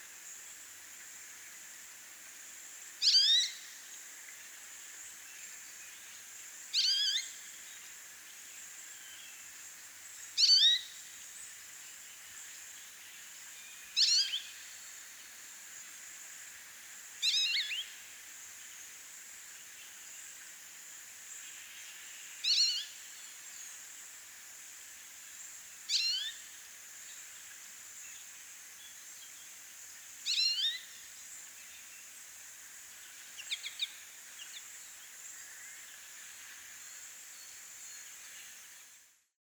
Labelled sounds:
American Goldfinch (Spinus tristis)